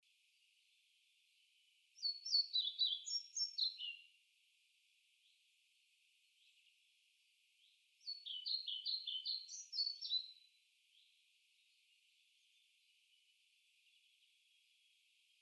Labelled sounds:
European Pied Flycatcher (Ficedula hypoleuca)
- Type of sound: song
- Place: Allen Banks, Northumberland, United Kingdom
- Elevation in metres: 125
- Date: 2012-05-20 07:00